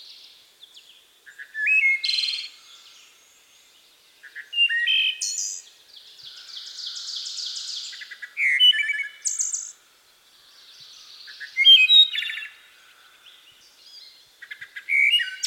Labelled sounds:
Wood Thrush (Hylocichla mustelina)
- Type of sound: song